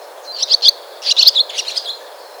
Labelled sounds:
Barn Swallow (Hirundo rustica)
- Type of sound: call
- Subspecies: tytleri
- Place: Baikal Ringing Station, Tankhoy, Irkutsk, Russian Federation
- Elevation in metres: 440
- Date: 2018-06-01 05:19